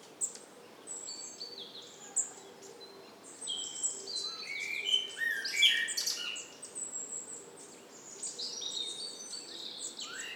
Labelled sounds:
Common Blackbird (Turdus merula)
- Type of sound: song